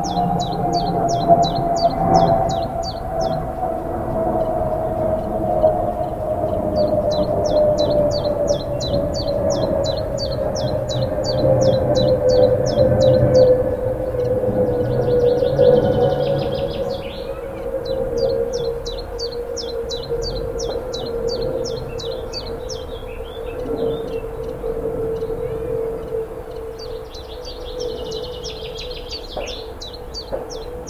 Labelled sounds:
Common Chiffchaff (Phylloscopus collybita)
- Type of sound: song